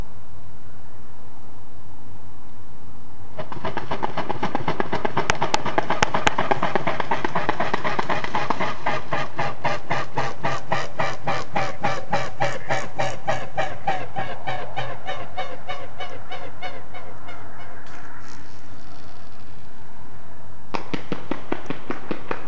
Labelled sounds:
Mute Swan (Cygnus olor)
- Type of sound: territorial display, wing clapping, wingbeats
- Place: Ireland (near Cobh), Cork, County Cork, Ireland
- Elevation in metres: 30
- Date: 2021-03-16 3:00